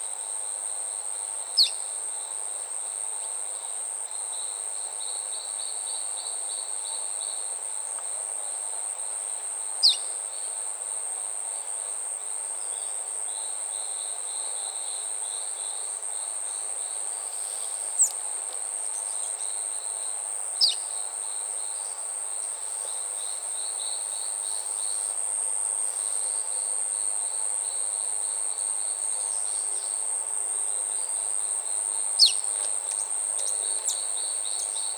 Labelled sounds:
Variable Seedeater (Sporophila corvina)
- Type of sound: call
- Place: Canopy Tower, Panama
- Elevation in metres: 220
- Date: 2022-11-26 15:30